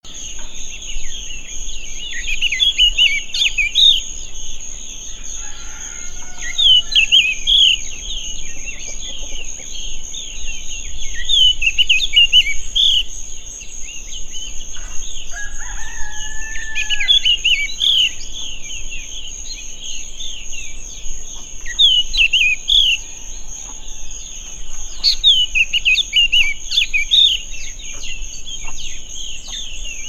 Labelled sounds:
Louisiade White-eye (Zosterops griseotinctus)
- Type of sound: dawn song
- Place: Kimuta, Papua New Guinea
- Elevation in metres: 2
- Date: 2015-01-10 05:00
- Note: Recording unaltered. Longer available. Kimuta has the typical small island vegetation mixed with subsistence gardens found in the region. Zosterops griseotinctus is one of the most common species on the island and this species vocalisations dominate the dawn chorus. Many were mist-netted and observed in the hand. See Linck et al 2015 re subspecies